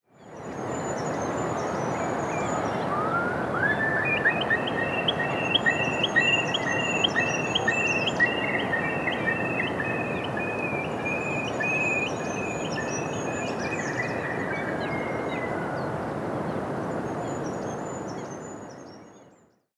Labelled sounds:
Eurasian Curlew (Numenius arquata)
- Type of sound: song
- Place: Storsjödeltat, Ljungdalen Jämtland, Sweden
- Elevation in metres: 550
- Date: 2022-06-02 03:30